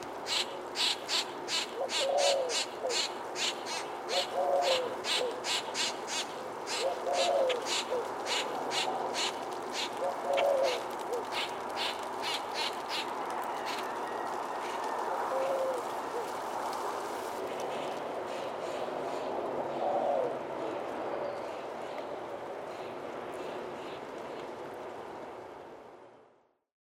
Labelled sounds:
Eurasian Collared Dove (Streptopelia decaocto)